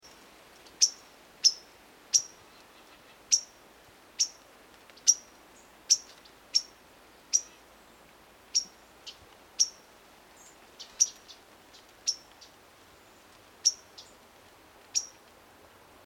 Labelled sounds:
Northern Waterthrush (Parkesia noveboracensis)
- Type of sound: call
- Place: Mugaha Marsh, Mackenzie, British Columbia, Canada
- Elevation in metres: 650
- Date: 2016-08-18 09:15